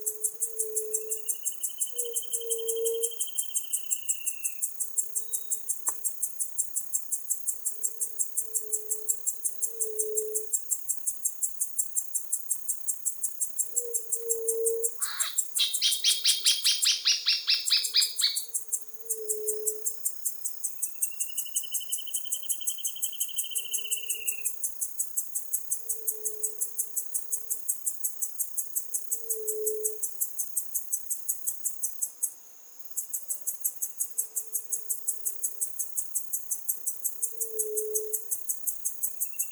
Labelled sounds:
Planalto Woodcreeper (Dendrocolaptes platyrostris)
- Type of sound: call